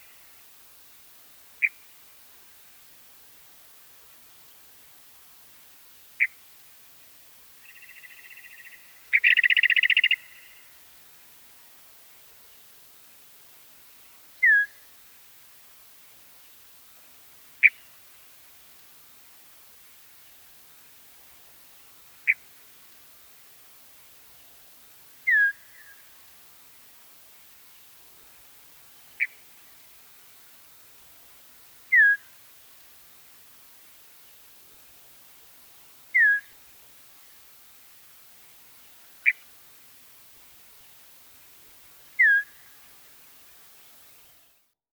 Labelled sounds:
Western Meadowlark (Sturnella neglecta)
- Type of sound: call